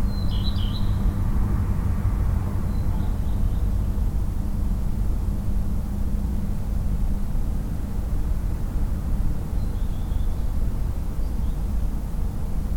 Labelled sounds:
Common Redstart (Phoenicurus phoenicurus)
- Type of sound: song